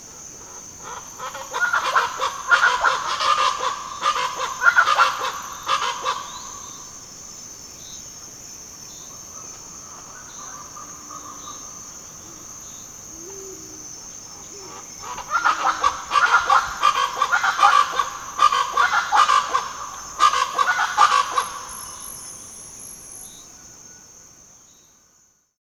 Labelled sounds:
Little Chachalaca (Ortalis motmot)
- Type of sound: Call